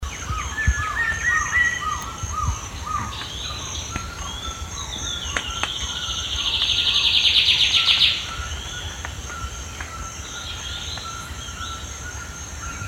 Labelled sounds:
Ringed Woodpecker (Celeus torquatus)
- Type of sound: song
- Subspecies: occidentalis
- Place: Orellana: 'Maxus' road km 37 (27 km SSE Pompeya), Ecuador
- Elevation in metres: 250
- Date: 1994-07-20 6:05